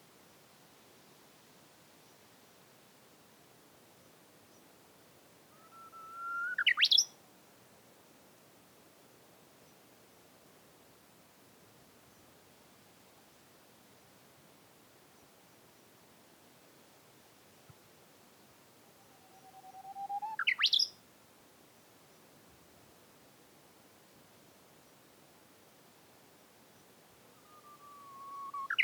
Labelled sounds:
Manchurian Bush Warbler (Horornis canturians)